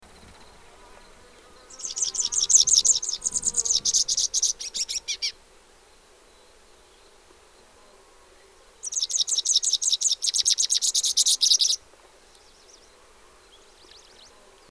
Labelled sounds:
Greater Yellow Finch (Sicalis auriventris)
- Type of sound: song
- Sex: male
- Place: Cerro Curamalal (Serranías de Ventania), Pdo. Saavedra, Pcia. Buenos Aires, Argentina
- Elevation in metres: 950
- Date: 2015-11-30 10:00
- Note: Fig3Ai BLL 483-05. Two songs. Lopez-Lanus (in press) A new species of Yellow-Finch (Thraupidae: Sicalis) from